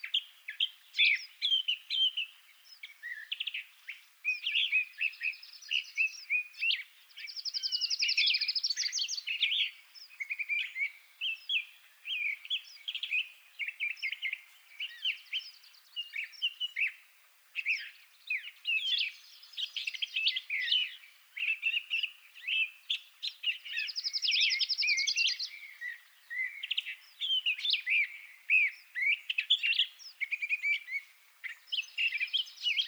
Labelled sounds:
Crissal Thrasher (Toxostoma crissale)
- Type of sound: song